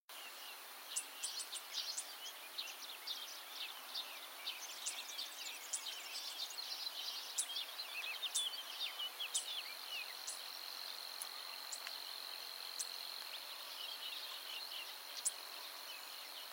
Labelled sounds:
Yellow-crowned Bishop (Euplectes afer)
- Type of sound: alarm call
- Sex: male
- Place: Fermelã, Estarreja, Aveiro, Portugal
- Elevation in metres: 0
- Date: 2015-06-09 08:19